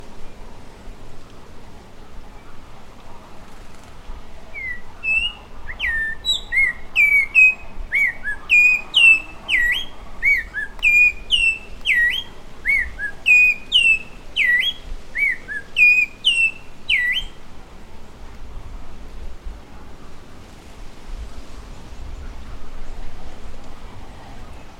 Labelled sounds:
Yellow-backed Oriole (Icterus chrysater)
- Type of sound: song
- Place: Vereda Vella Vista Alto, Barbosa, Colombia
- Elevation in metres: 1800
- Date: 2018-12-31 07:01